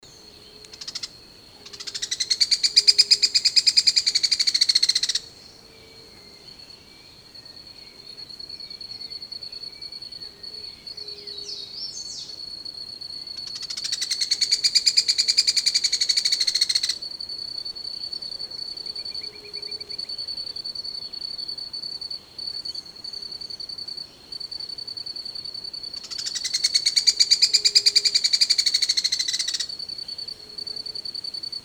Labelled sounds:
Buff-browed Foliage-gleaner (Syndactyla rufosuperciliata)
- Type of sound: song
- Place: Turvo, Turvo, Paraná, Brazil
- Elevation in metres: 1000
- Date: 2014-11-25 07:07